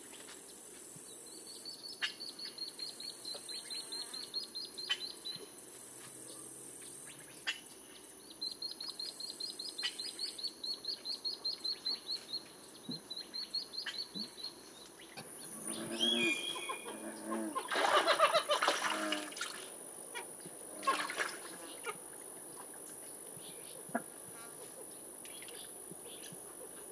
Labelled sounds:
Pied-billed Grebe (Podilymbus podiceps)